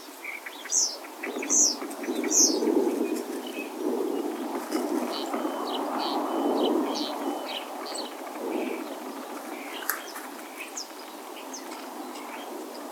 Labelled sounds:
Common Starling (Sturnus vulgaris)